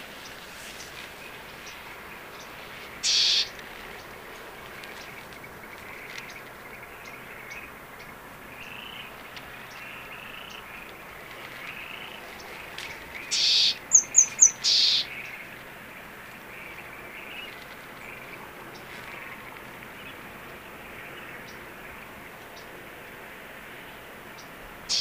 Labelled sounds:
Black-tailed Gnatcatcher (Polioptila melanura)
- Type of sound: song